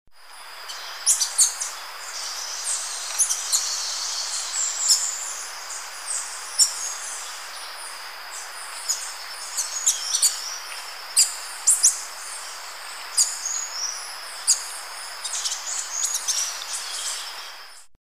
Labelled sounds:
Metallic-green Tanager (Tangara labradorides)
- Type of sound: call
- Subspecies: labradorides
- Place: Pichincha: Mindo area, Ecuador
- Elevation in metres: 1600